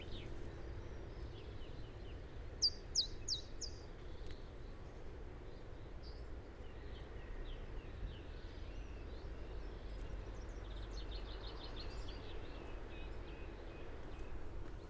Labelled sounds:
Common Chiffchaff (Phylloscopus collybita)
- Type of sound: song
- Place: Ryedale District (near Helperthorpe), North Yorkshire, England, United Kingdom
- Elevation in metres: 80
- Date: 2017-04-12 06:57
- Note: Chiffchaff song ... not filtered ... parabolic ... background noise ... recorded close to nest site